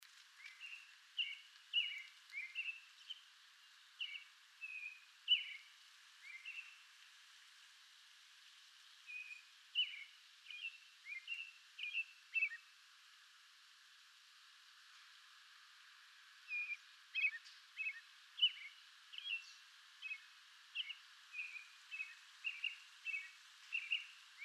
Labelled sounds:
American Robin (Turdus migratorius)
- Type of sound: song
- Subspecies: propinquus
- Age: adult
- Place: Provo River Valley, Wasatch County, Utah, United States
- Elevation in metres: 2400
- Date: 2018-06-16 18:09
- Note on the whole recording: Shady Dell CG; singing from a semi-concealed perch near the top of a 15 conifer; taking off with a little tsee-tsee-tsee at the end; recording gets louder with time